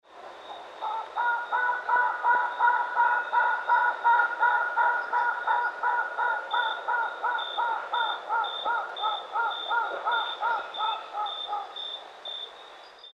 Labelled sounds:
Madagascar Ibis (Lophotibis cristata)
- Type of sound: song
- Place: Andasibe, Perinet, Toamasina, Madagascar
- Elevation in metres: 950
- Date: 2019-08-27